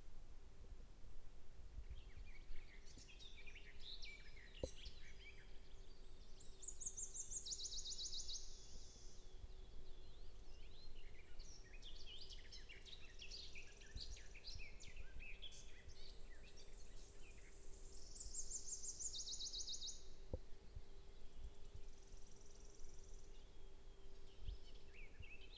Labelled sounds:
Wood Warbler (Phylloscopus sibilatrix)